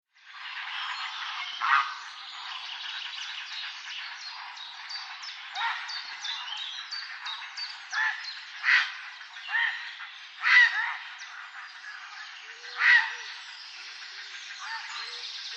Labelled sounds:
Grey Heron (Ardea cinerea)
- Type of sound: call
- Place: Zwinbosjes, Knokke-Heist, West-Vlaanderen, Belgium
- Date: 2007-05-25 06:10